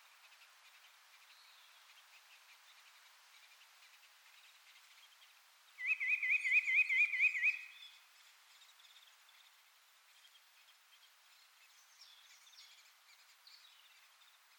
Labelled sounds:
White-breasted Nuthatch (Sitta carolinensis)